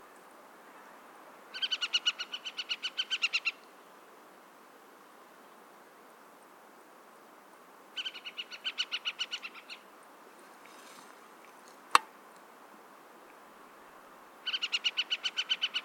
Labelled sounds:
Hen Harrier (Circus cyaneus)
- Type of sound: alarm call
- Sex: female
- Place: Gridino, Kemsky District, Kareliya Republits, Russian Federation
- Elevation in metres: 20
- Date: 2019-07-08 12:20
- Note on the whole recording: flying over the nest with young